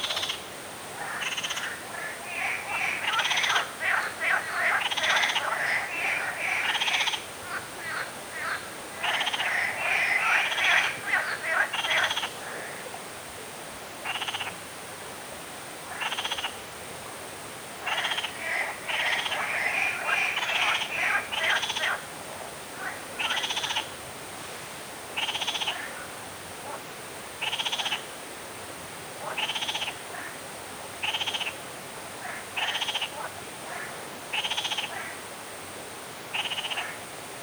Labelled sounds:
Levante water frog (Pelophylax bedriagae)